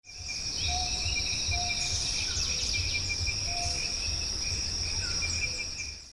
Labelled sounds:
Yellow-billed Barbet (Trachyphonus purpuratus)
- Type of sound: song
- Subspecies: purpuratus
- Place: Forêt d'Ebogo, Nyong-et-So, Cameroon
- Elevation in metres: 650
- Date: 2012-12-16 07:00